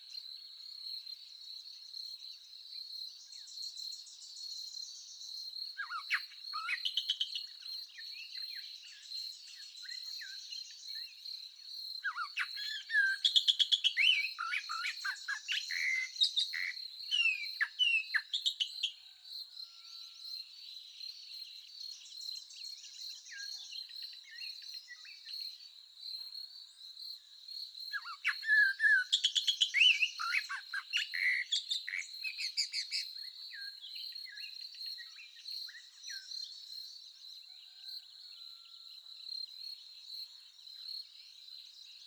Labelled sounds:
Blue Mockingbird (Melanotis caerulescens)